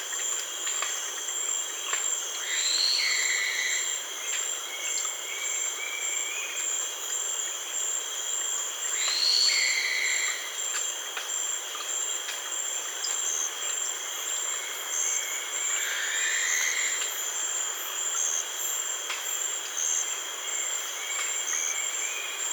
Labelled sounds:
Double-banded Pygmy Tyrant (Lophotriccus vitiosus)
- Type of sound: song